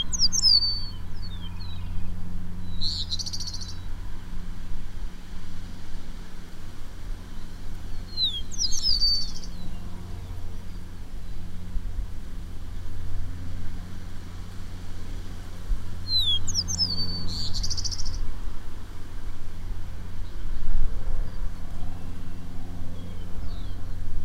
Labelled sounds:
Eastern Meadowlark (Sturnella magna)